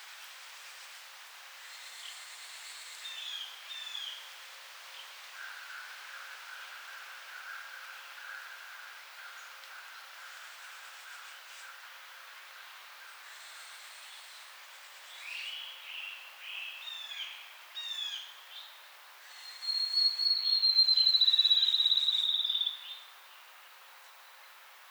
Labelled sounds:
Field Sparrow (Spizella pusilla)
- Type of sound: song
- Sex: male
- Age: adult
- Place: Big Gem Park, Shenandoah Page County, Virginia, United States
- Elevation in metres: 300
- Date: 2023-05-19 11:43